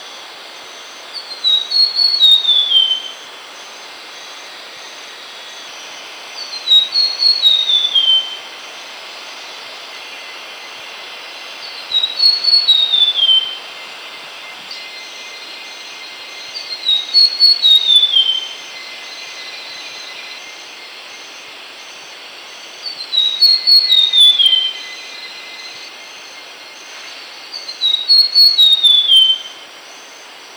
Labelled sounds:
Brown Fulvetta (Alcippe brunneicauda)
- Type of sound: song
- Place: Khao Ka Chong Water Fall (near ตำบล ช่อง), อำเภอ นาโยง, ตรัง, Thailand
- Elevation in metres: 70
- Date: 1984-06-18 10:40